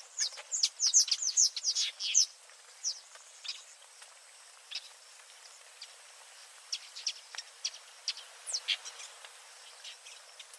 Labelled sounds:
Black-headed Weaver (Ploceus melanocephalus)